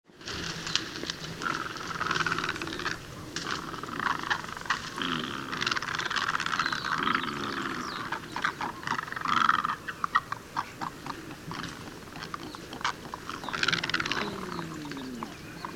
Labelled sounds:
Great Egret (Ardea alba)
- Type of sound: song
- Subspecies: alba
- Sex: female, male
- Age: adult
- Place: Gmina Stary Brus (near Kołacze), Powiat włodawski, Lubelskie, Poland
- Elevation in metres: 160
- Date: 2021-04-04 20:00
- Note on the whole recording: Breeding birds in the colony